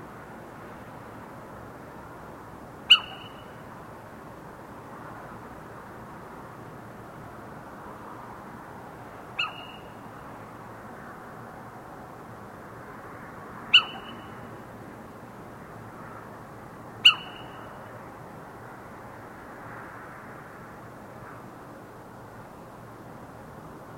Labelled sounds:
Little Owl (Athene noctua)
- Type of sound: call